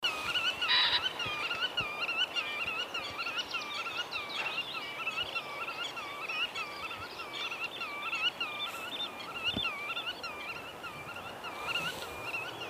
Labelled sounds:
Black-tailed Godwit (Limosa limosa)
- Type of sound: song
- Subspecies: limosa
- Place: Buytenpark, Zoetermeer, Netherlands
- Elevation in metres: 0
- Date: 2010-04-14 19:59